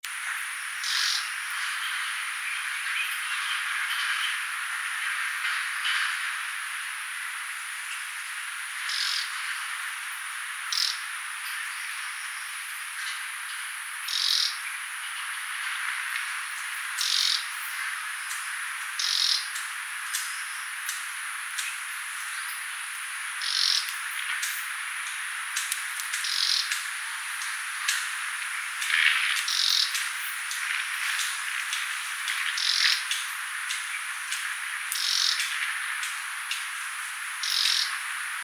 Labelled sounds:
Taiga Flycatcher (Ficedula albicilla)
- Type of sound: call
- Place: West Coast Park, Singapore
- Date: 2020-02-27 18:37
- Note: Same individual as XC529070 series. Continuing bird, second Singapore record